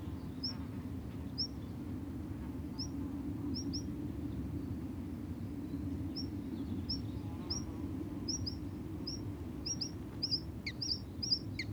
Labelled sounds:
Bluethroat (Luscinia svecica)
- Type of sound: song